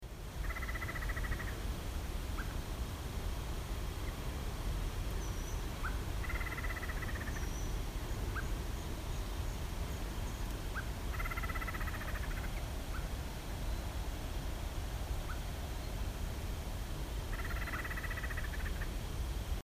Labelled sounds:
Planalto Slaty Antshrike (Thamnophilus pelzelni)
- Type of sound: alarm call
- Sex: female
- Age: adult
- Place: Viçosa do Ceará, Ceará, Brazil
- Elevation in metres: 600
- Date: 2019-12-19 07:30